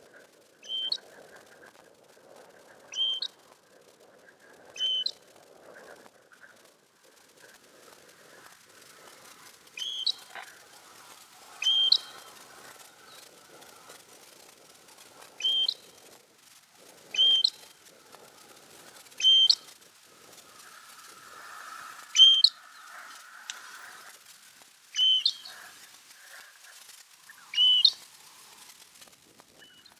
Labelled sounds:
Great Grey Shrike (Lanius excubitor)
- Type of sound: call